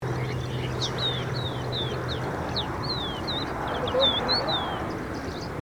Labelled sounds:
Crested Lark (Galerida cristata)
- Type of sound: call
- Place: Al Batinah North Governorate, Oman
- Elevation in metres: 10
- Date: 2018-11-10 08:00